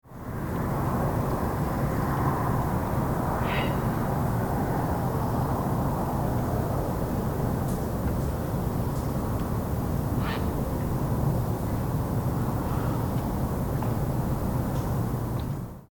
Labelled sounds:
Grey Heron (Ardea cinerea)
- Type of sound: flight call, nocturnal flight call
- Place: Pihlajamäki, Helsinki, Uusimaa, Finland
- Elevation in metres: 40
- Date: 2019-09-10 03:30